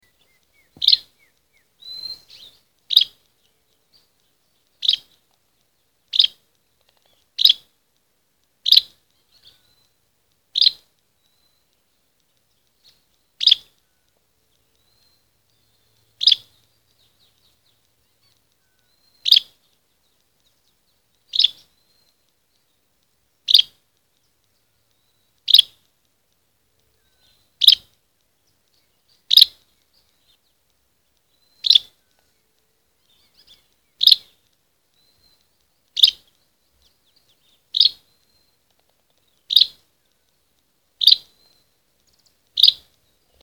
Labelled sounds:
Tawny-crowned Pygmy Tyrant (Euscarthmus meloryphus)
- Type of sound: song
- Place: Poções, Bahia, Brazil
- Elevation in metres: 1000
- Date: 2016-10-26 05:00